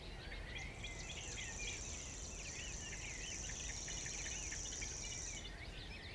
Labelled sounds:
Common Grasshopper Warbler (Locustella naevia)
- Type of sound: song
- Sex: male
- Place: Bavaria (near Starnberg), Oberbayern, Bayern, Germany
- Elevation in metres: 600
- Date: 2015-05-28 20:00